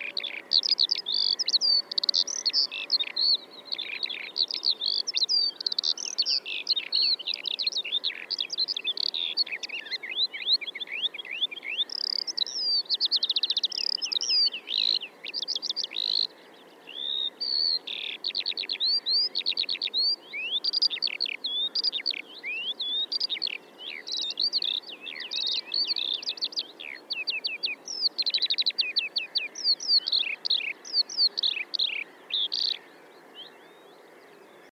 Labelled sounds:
Eurasian Skylark (Alauda arvensis)
- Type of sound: song of a perched bird